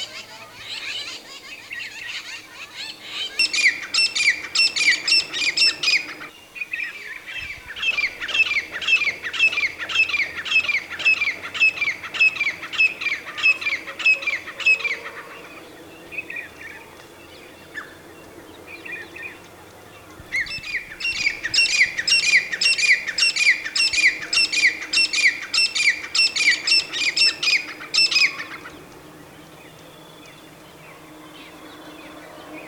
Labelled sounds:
Grey Francolin (Ortygornis pondicerianus)
- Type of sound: song